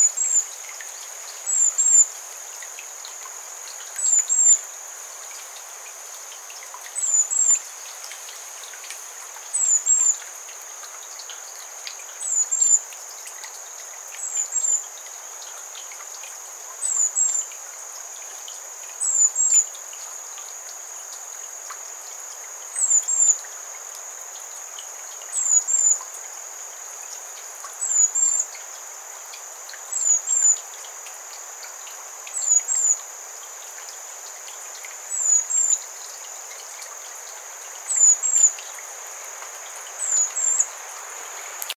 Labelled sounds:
Black-crested Titmouse (Baeolophus atricristatus)
- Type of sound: alarm call
- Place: Edinburg, Hidalgo, Texas, United States
- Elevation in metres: 20
- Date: 2016-02-01 08:30
- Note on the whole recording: Alarm calls from an unseen bird in mesquite growth by feeding station after the passing of two Accipiter cooperi